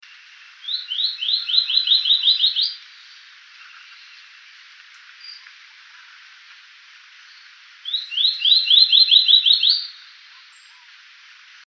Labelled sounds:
Rose-breasted Chat (Granatellus pelzelni)
- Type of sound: song
- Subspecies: pelzelni
- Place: Rio Grande, Sierra de Imataca, Bolívar, Venezuela
- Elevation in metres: 300
- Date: 2009-03-28